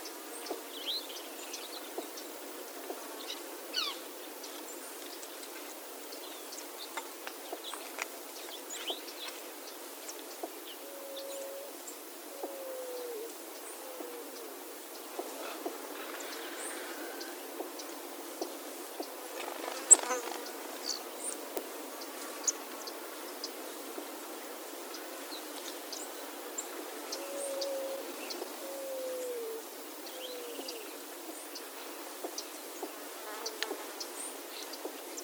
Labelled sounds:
Lesser Roadrunner (Geococcyx velox)